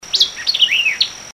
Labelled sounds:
White-eyed Vireo (Vireo griseus)
- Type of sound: song
- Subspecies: griseus
- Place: Renovare Blvd, Oak Ridge, Tennessee, United States
- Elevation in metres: 150
- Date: 2012-06-10